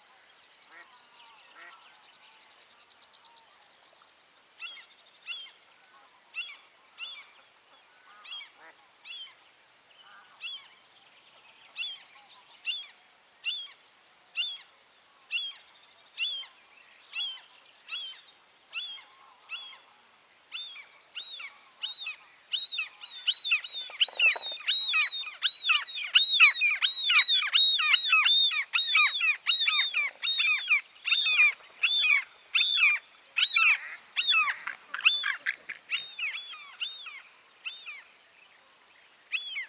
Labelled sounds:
Common Gull (Larus canus)
- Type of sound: alarm call